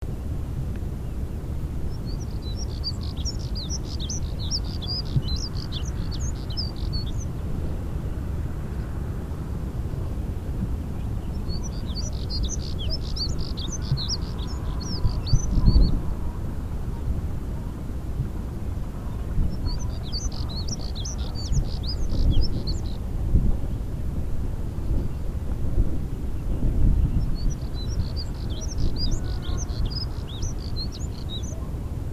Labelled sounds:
Moussier's Redstart (Phoenicurus moussieri)
- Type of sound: song
- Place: Oued Massa, Morocco
- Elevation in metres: 140
- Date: 2013-02-03 09:30